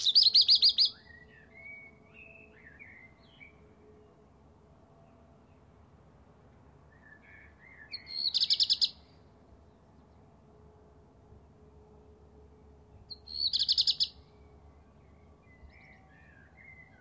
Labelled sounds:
Black Redstart (Phoenicurus ochruros)
- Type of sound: song